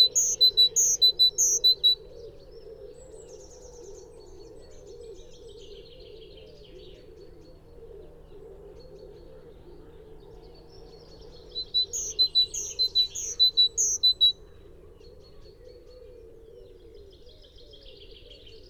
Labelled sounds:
Great Tit (Parus major)